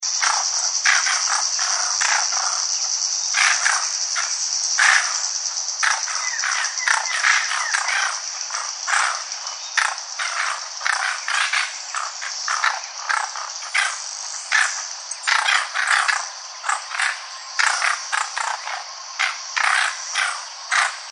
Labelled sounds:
Blue-banded Toucanet (Aulacorhynchus coeruleicinctis)
- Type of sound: Call
- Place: Serrania Iñao, Ticucha, Chuquisaca, Bolivia
- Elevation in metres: 1475
- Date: 2001-12-04 7:57